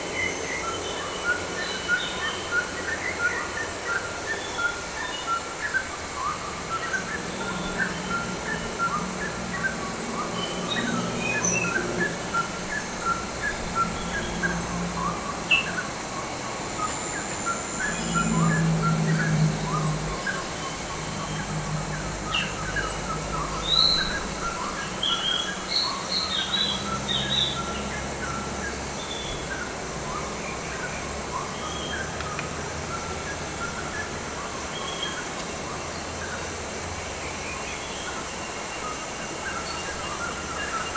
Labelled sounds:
Grey-cowled Wood Rail (Aramides cajaneus)
- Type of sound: song
- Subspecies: cajaneus
- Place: Reserva Natural Cañon del Río Claro “ El Refugio”, Antioquia, Colombia
- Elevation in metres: 440
- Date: 2018-07-24 10:28